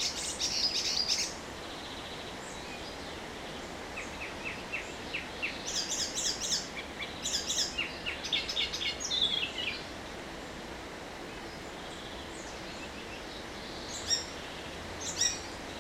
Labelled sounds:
Icterine Warbler (Hippolais icterina)